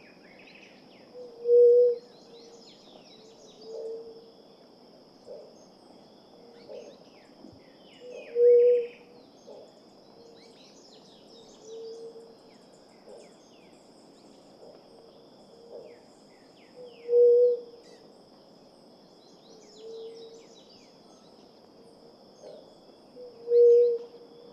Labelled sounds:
White-tipped Dove (Leptotila verreauxi)
- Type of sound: song